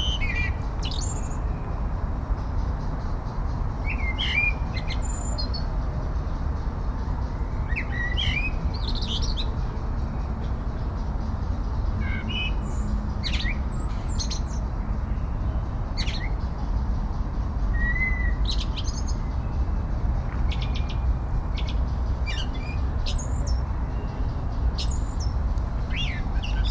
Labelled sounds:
Song Thrush (Turdus philomelos)
- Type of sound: song